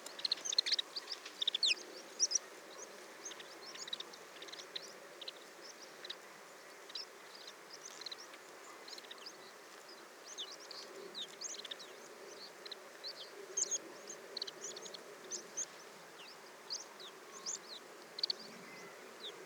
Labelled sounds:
Lapland Longspur (Calcarius lapponicus)